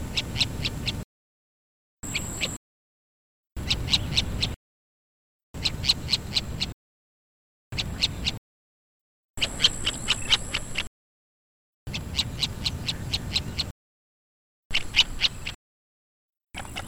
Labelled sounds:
Northern Jacana (Jacana spinosa)
- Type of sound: call
- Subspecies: spinosa
- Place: Palo Grande, Alanje, Provincia de Chiriquí, Panama
- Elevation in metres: 0
- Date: 2018-07-11 11:18
- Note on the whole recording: Thirty-two cuts from an individual female. Responded to playback along with a male, sexed by large size and shape when compared to the male. Small, shallow pond within a cattle pasture